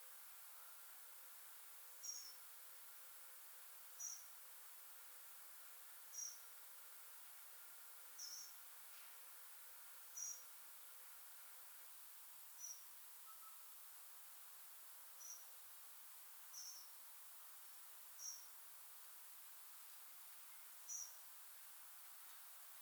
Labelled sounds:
Dunnock (Prunella modularis)
- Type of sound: call